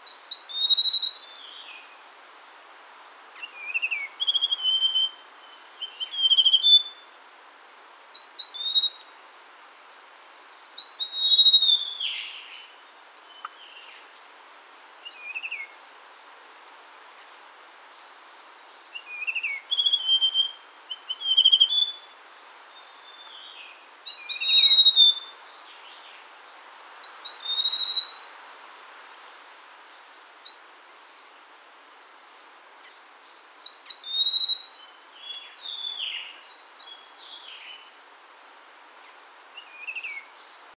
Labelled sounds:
Mountain Tailorbird (Phyllergates cucullatus)
- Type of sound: song